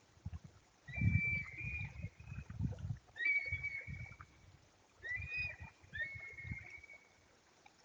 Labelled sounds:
Bonelli's Eagle (Aquila fasciata)
- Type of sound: mating display
- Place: Terra Alta (near Arnes), Tarragona, Cataluña, Spain
- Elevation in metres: 460
- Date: 2017-12-10 09:30